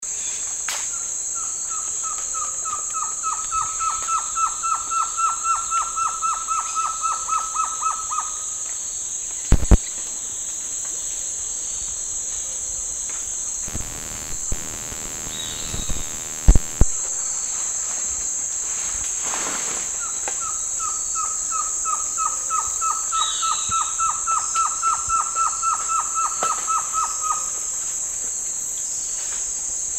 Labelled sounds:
Green-backed Trogon (Trogon viridis)
- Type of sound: song
- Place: Musacarucha, Loreto, Peru
- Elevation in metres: 150
- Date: 2013-06-04 00:00